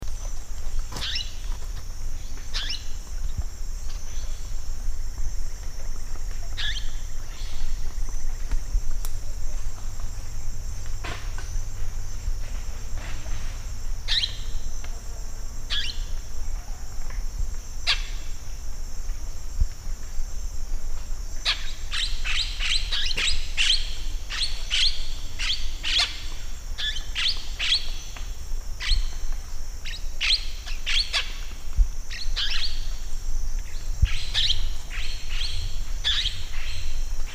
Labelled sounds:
Orange-cheeked Parrot (Pyrilia barrabandi)
- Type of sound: call, flight call
- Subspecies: aurantiigena
- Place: Estrada para a Balsa, Juruena, Mato Grosso, Brazil
- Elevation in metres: 240
- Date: 2012-01-19 10:09
- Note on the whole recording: Indivíduo vocalizando pousado e depois vocalização em voo. Expedição chocante na companhia do meu amigo/irmão, Vitor Torga